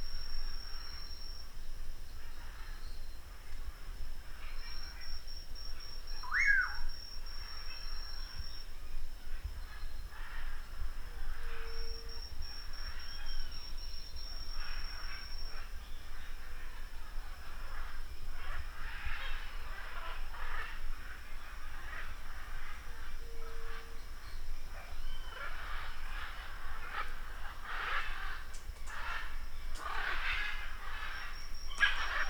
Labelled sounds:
Pauraque (Nyctidromus albicollis)
- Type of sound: song